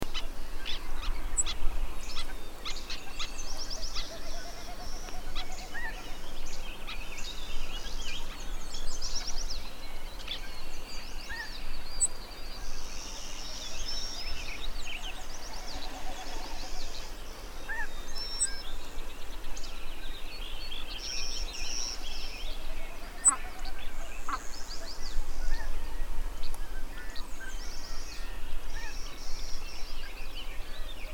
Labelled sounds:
Clay-colored Sparrow (Spizella pallida)
- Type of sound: call
- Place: 3 km south of Fishing Lake, SK, Canada
- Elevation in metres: 3
- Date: 2013-05-19 08:32